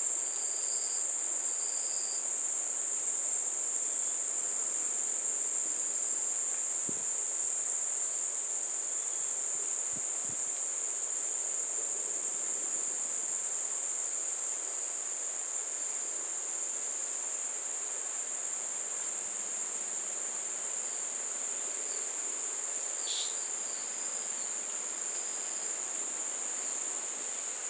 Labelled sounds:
Amazonian Black Tyrant (Knipolegus poecilocercus)
- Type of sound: song